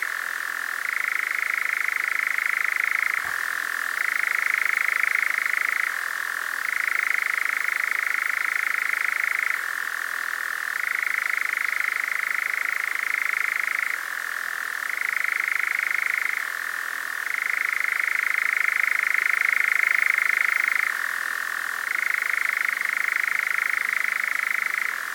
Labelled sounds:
European Nightjar (Caprimulgus europaeus)
- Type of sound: song